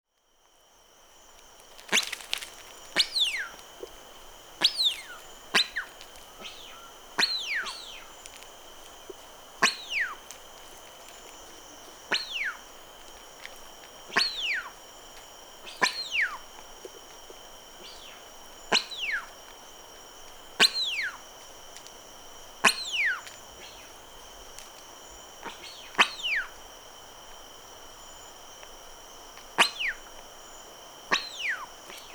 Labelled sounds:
Bare-faced Curassow (Crax fasciolata)
- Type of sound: chamado
- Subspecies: fasciolata
- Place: Jardim EcoPark, Brazil
- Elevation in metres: 240
- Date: 2019-06-28 18:00
- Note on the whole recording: 2 Machos adulto